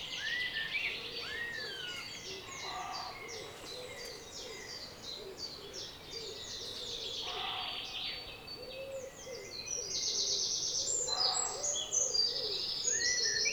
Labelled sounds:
Stock Dove (Columba oenas)
- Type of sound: song